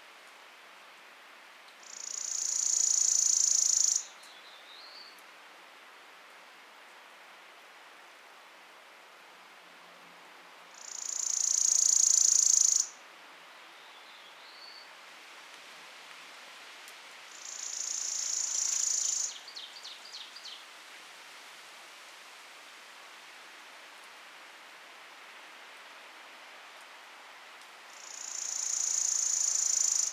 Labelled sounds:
Worm-eating Warbler (Helmitheros vermivorum)
- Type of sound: song